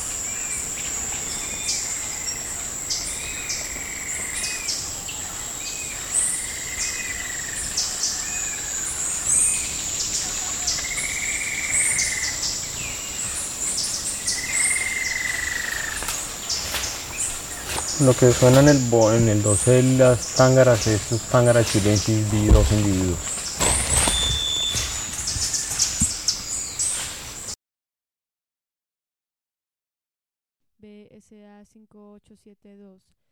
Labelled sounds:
Paradise Tanager (Tangara chilensis)